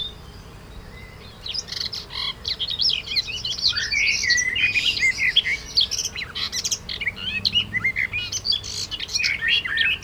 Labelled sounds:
Garden Warbler (Sylvia borin)